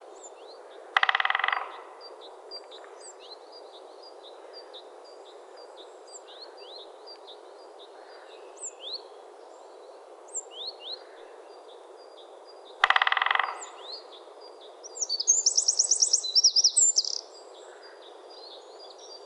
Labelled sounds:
Great Spotted Woodpecker (Dendrocopos major)
- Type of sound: drumming
- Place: Siebentischwald, Augsburg, Bavarian Swabia, Bavaria, Germany
- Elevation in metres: 500
- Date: 2014-02-17 08:30
- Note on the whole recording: in mixed forest - same bird as XC167664